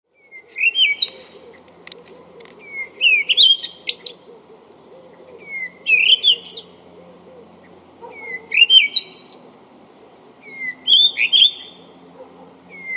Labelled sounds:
Cape Robin-Chat (Cossypha caffra)
- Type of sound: song
- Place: Elardus Park, Pretoria, Gauteng, South Africa
- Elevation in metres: 1500
- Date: 2016-05-07 05:30
- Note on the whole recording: Powerful dawn song by a bird in my garden. Lots of sounds from Karoo Thrushes flying by. The song includes plenty of mimicry of other garden birds, given as the last part of each phrase. Imitated species that I could here include Dark-capped Bulbul, Karoo Thrush, Common Myna, Cape Sparrow, Cape Wagtail, Crowned Lapwing